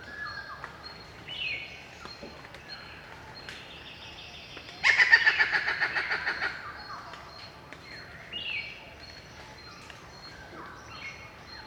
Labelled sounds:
Stork-billed Kingfisher (Pelargopsis capensis)
- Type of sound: call